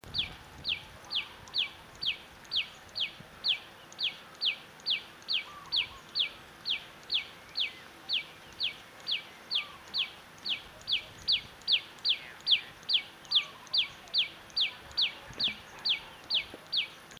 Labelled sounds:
Common Tailorbird (Orthotomus sutorius)
- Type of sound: call
- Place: ตำบล บางม่วง, อำเภอ ตะกั่วป่า, พังงา, Thailand
- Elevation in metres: 10
- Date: 2019-02-25 09:45